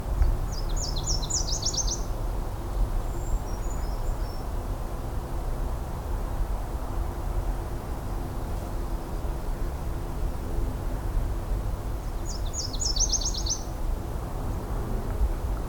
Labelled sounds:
Nashville Warbler (Leiothlypis ruficapilla)
- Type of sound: song
- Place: Michigan, Highland SRA, United States
- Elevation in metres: 250
- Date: 2008-04-27